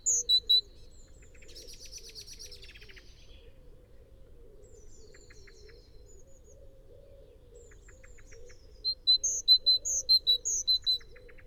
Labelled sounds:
Great Tit (Parus major)
- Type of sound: call